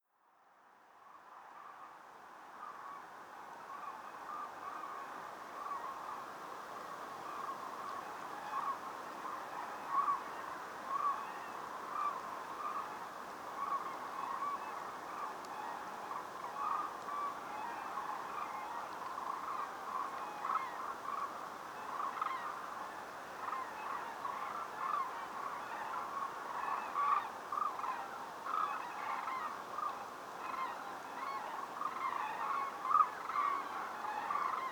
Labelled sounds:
Common Crane (Grus grus)
- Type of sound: nocturnal flight call
- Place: Tarnos, Landes, Nouvelle-Aquitaine, France
- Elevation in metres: 40
- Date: 2021-10-28 03:28